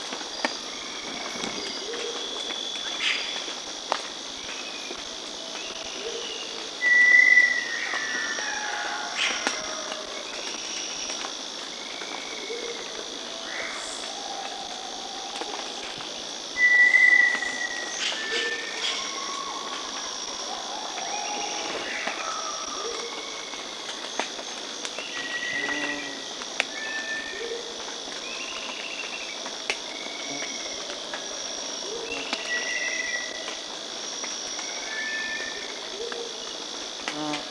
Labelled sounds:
Little Tinamou (Crypturellus soui)
- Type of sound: song